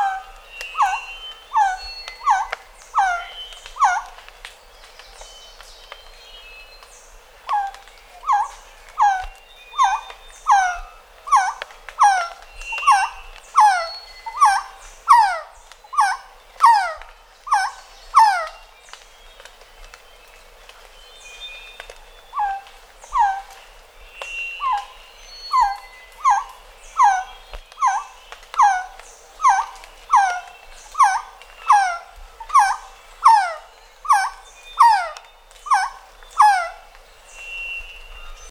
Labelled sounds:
Resplendent Quetzal (Pharomachrus mocinno)
- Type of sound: song